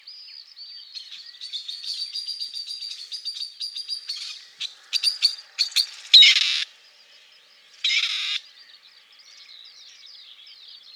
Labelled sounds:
Grey Partridge (Perdix perdix)
- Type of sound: flight call
- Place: Davron, Yvelines, Île-de-France, France
- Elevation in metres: 120
- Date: 2020-04-09 07:00